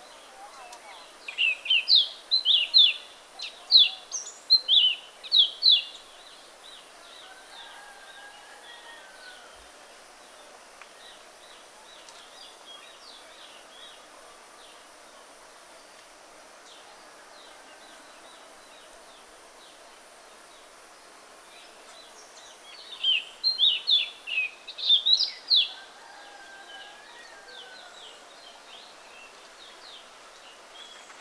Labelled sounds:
Yellow-throated White-eye (Zosterops metcalfii)
- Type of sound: song
- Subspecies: metcalfii
- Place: Isabel Island - 500m sw of Tiratonga village, Solomon Islands
- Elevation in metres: 550
- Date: 2015-09-23 10:14